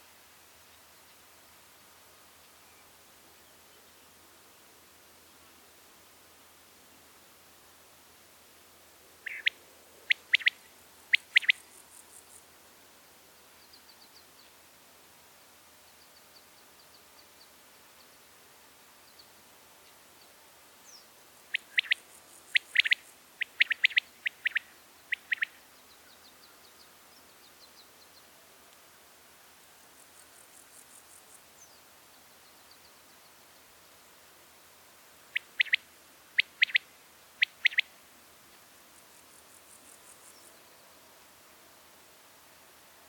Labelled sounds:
Common Quail (Coturnix coturnix)
- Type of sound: song